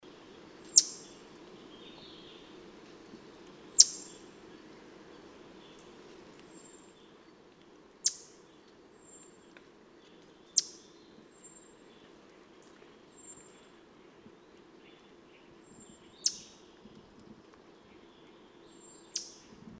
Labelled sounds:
Chinese Cupwing (Pnoepyga mutica)
- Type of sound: call
- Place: Wuyipeng Research Station, Wolong, Sichuan, China
- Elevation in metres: 2800
- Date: 2014-06-14 13:00
- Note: At least three birds were at the site: two males and female, I think